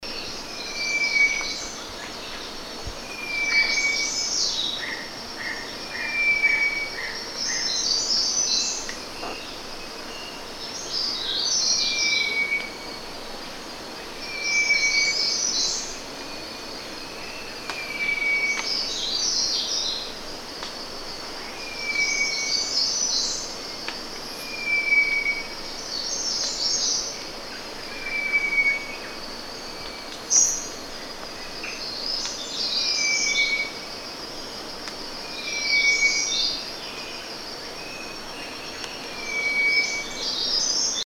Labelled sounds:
Chestnut-bellied Monarch (Monarcha castaneiventris)
- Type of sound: song
- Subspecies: castaneiventris
- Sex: male
- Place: Chupukama Ridge Guadalcanal 1320m, Solomon Islands
- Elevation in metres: 1320
- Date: 2015-09-15 08:01